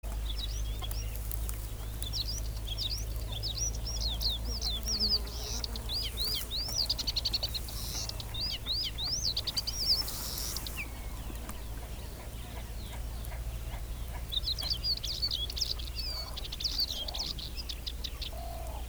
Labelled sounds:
Paddyfield Warbler (Acrocephalus agricola)
- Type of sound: song
- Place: Abzelilovskiy rayon, Respublika Bashkortostan, Russian Federation
- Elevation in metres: 400
- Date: 2016-05-06 09:00